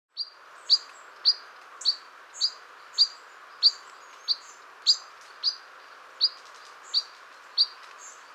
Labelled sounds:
European Pied Flycatcher (Ficedula hypoleuca)
- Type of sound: call, migration
- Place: Nozières, Cher, Centre, France
- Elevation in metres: 150
- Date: 2013-08-26 17:00